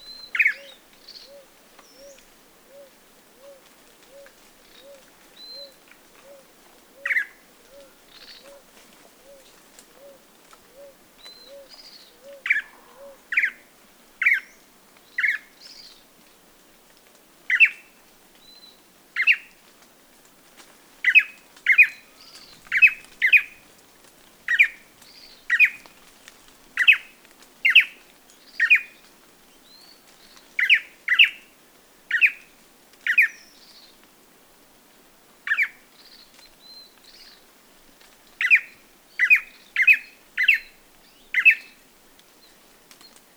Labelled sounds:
Long-billed Wren (Cantorchilus longirostris)
- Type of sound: call